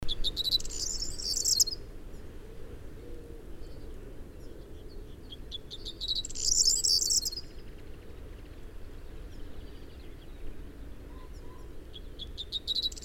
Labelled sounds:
Corn Bunting (Emberiza calandra)
- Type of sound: song
- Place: Ryedale District (near Helperthorpe), North Yorkshire, England, United Kingdom
- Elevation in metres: 80
- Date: 2018-04-26 04:48